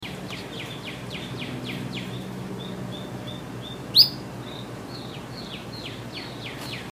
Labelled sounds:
La Sagra's Flycatcher (Myiarchus sagrae)
- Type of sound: call
- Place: Lantana Nature Reserve, Palm Beach County, Florida, United States
- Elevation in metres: 0
- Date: 2015-03-17 13:00